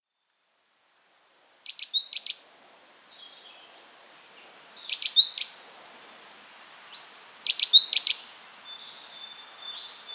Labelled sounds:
Great Tit (Parus major)
- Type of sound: aberrant song, mimicry of a Nuthatch, song
- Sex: male
- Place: Soest, Soest, Utrecht, Netherlands
- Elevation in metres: 20
- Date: 2019-03-29 09:11